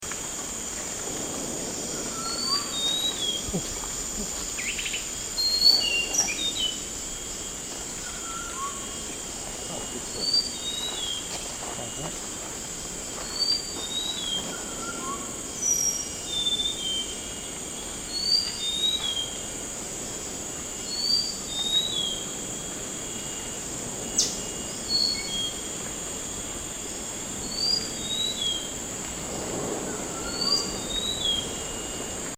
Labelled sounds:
Grey-chested Jungle Flycatcher (Cyornis umbratilis)
- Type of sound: song
- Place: Johor, Panti Forest Reserve, Bunker Trail, cKm5, Malaysia
- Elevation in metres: 50
- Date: 2017-04-30 11:30
- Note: Bird kept mostly at slightly above eye level in the understory